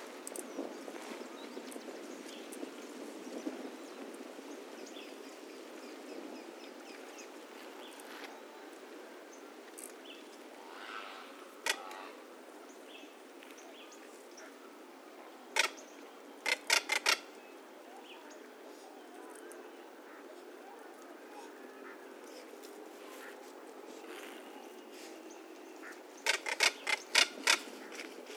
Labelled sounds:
Crested Caracara (Caracara plancus)
- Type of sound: call